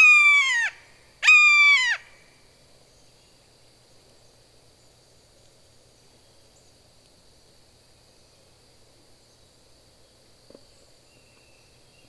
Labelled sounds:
Red-shouldered Hawk (Buteo lineatus)
- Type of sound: call